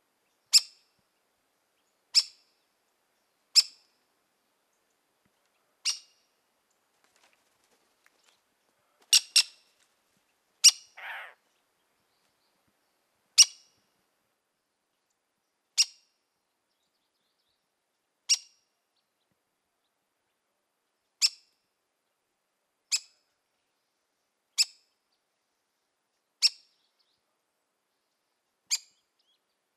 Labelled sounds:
Squirrel Cuckoo (Piaya cayana)
- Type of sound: call